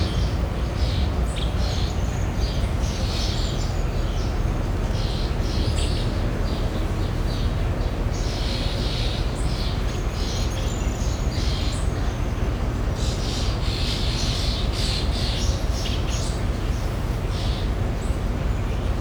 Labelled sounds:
Palmchat (Dulus dominicus)
- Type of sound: call